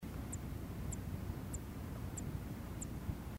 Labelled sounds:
Colorful Puffleg (Eriocnemis mirabilis)
- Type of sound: call
- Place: PNN Munchique, Cerro el Observatorio, Colombia
- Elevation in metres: 2300
- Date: 2007-04-04 07:00